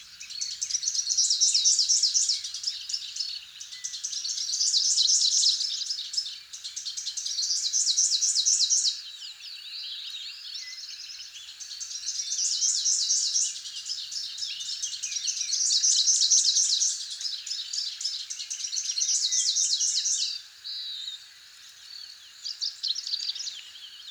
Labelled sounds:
Rufous-capped Warbler (Basileuterus rufifrons)
- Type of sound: song
- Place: San Pablo Etla, San Pablo Etla, Oaxaca, Mexico
- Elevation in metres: 1700
- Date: 2021-07-02 08:00